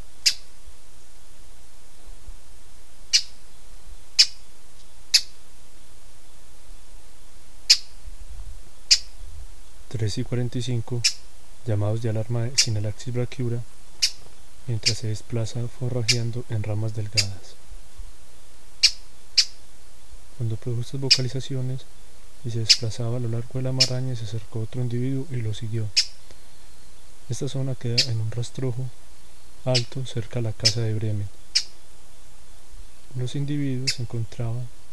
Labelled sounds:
Slaty Spinetail (Synallaxis brachyura)
- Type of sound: alarm call